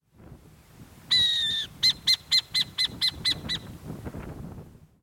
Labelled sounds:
Burrowing Owl (Athene cunicularia)
- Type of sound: alarm call
- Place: Santa Cruz de la Sierra, Provincia de Andrés Ibáñez, Santa Cruz, Bolivia
- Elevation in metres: 420
- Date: 2015-08-23 17:30